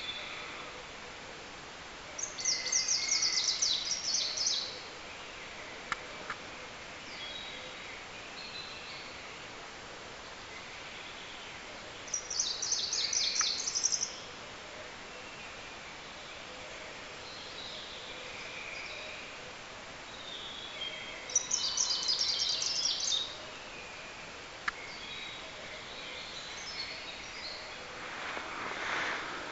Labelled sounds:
Greenish Warbler (Phylloscopus trochiloides)
- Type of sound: song